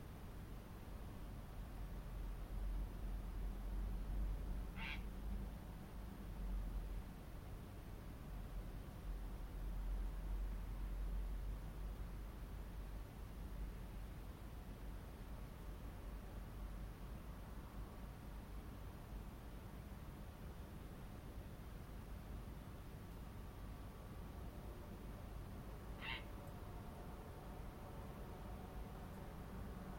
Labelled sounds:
Purple Heron (Ardea purpurea)
- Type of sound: flight call
- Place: Kleve (near Weeze), Düsseldorf, Nordrhein-Westfalen, Germany
- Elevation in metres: 30
- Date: 2019-08-27 04:17